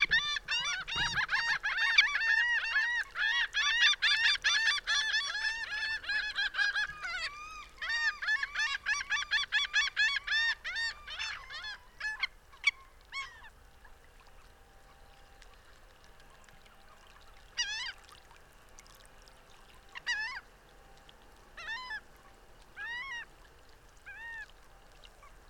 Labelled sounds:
Laughing Gull (Leucophaeus atricilla)
- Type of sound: call
- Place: Topolobampo, Ahome, Sinaloa, Mexico
- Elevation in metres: 0
- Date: 2020-03-03 10:00